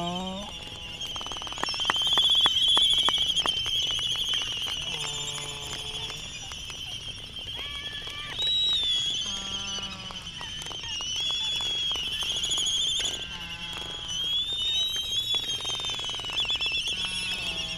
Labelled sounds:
Laysan Albatross (Phoebastria immutabilis)